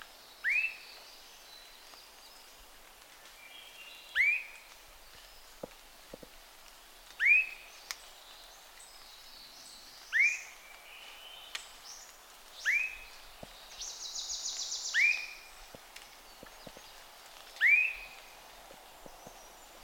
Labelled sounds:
Swainson's Thrush (Catharus ustulatus)
- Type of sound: call
- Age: adult
- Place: Quilcene, Jefferson County, Washington, United States
- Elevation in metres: 100
- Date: 2020-06-28 07:26
- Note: mixed deciduous and coniferous forest